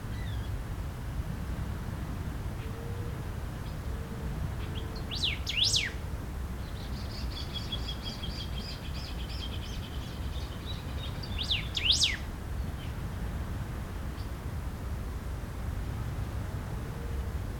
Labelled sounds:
Golden-billed Saltator (Saltator aurantiirostris)
- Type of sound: song